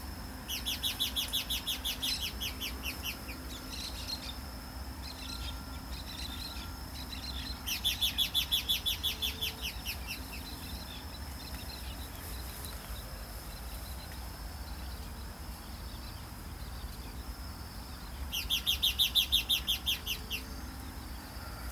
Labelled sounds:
Fuscous Flycatcher (Cnemotriccus fuscatus)
- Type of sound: song
- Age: adult
- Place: Jaboticabal, Jaboticabal, São Paulo, Brazil
- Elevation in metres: 600
- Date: 2020-06-10 17:06